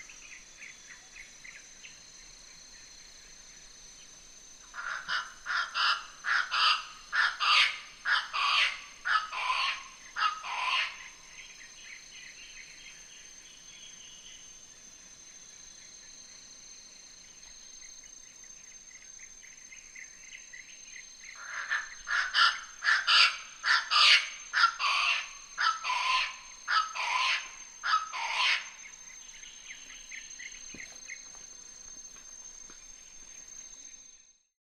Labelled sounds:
Handsome Spurfowl (Pternistis nobilis)
- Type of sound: call